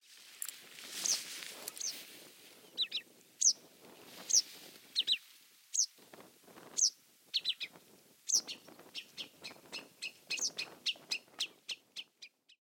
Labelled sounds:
Eastern Yellow Wagtail (Motacilla tschutschensis)
- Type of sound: call
- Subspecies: plexa
- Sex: male
- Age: adult
- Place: Taymylyr, Bulunsky District, Sakha Republic, Russian Federation
- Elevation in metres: 20
- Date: 2016-07-14 15:40